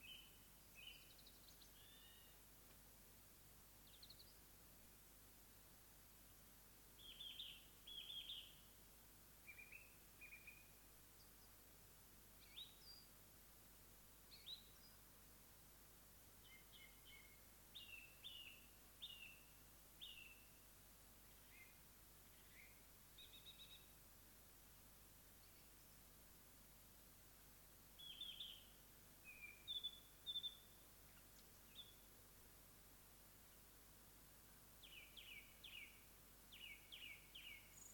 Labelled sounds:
Song Thrush (Turdus philomelos)
- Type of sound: song